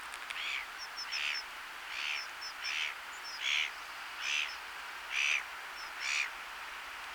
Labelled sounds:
Black-headed Gull (Chroicocephalus ridibundus)
- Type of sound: call, flight call, short call
- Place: Armorique Natural Regional Park (near Ouessant), Finistère, Bretagne, France
- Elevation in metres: 30
- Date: 2021-11-11 08:00